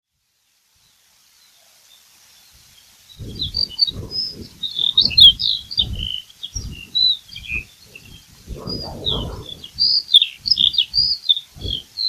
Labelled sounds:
Eurasian Skylark (Alauda arvensis)
- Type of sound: song
- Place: Orela, Strelcha, Pazardzhik Province, Bulgaria
- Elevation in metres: 500
- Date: 2016-03-29 18:14